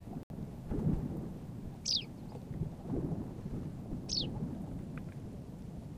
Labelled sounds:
Tawny Pipit (Anthus campestris)
- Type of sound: flight call
- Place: Oder-Spree (near Spreenhagen), Brandenburg, Germany
- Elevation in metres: 40
- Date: 2015-04-12 15:35